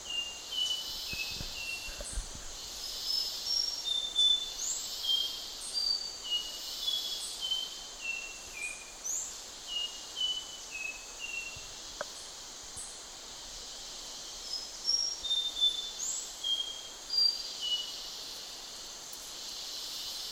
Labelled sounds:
Northern Nightingale-Wren (Microcerculus philomela)
- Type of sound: song
- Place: TCU Research Station, Costa Rica
- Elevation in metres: 600
- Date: 2011-05-23 11:15